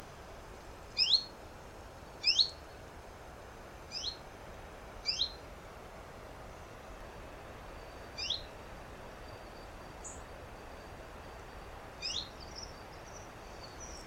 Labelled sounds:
Common Chiffchaff (Phylloscopus collybita)
- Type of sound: call
- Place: Pinhal da Gelfa (near Vila Praia de Âncora), Caminha, Viana do Castelo, Portugal
- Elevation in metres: 10
- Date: 2024-03-17 10:38